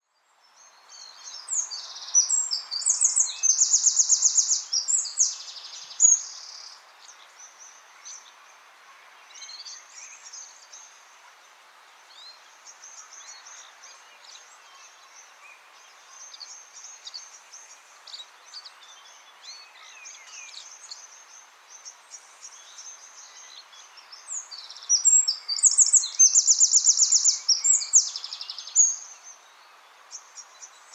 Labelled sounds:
Eurasian Wren (Troglodytes troglodytes)
- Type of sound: song
- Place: Briteiros (Santo Estêvão), Guimarães, Braga, Portugal
- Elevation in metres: 130
- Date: 2024-04-01 19:45